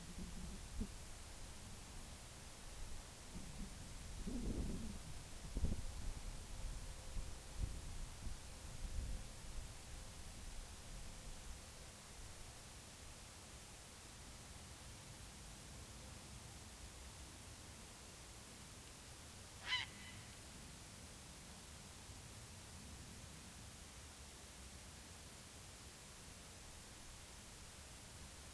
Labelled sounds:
Grey Heron (Ardea cinerea)